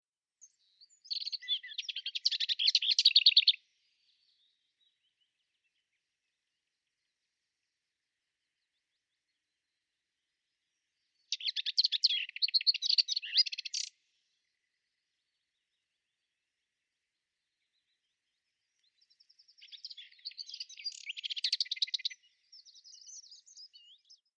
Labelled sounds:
Lesser Whitethroat (Curruca curruca)